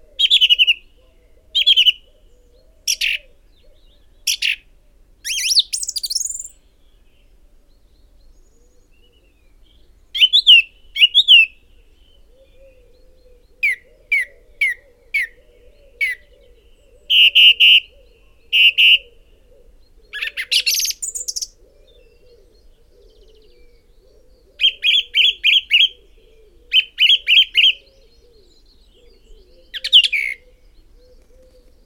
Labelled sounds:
Song Thrush (Turdus philomelos)
- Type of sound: song